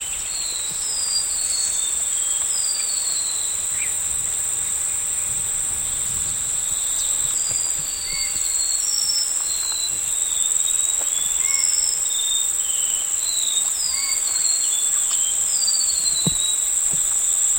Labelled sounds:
Golden-bellied Gerygone (Gerygone sulphurea)
- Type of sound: song
- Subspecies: sulphurea
- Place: Tabin Wildlife Preserve, Lahad Datu, Sabah, Malaysia
- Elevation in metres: 280
- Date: 2013-08-24 10:00